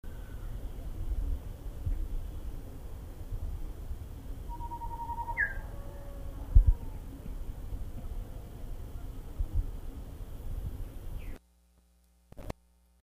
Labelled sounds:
Niceforo's Wren (Thryophilus nicefori)
- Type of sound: song
- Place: Soata (Reserva de Aves para Amazilia castaneiventris y Macroagelaius), Colombia
- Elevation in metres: 1980
- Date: 2006-07-17 11:12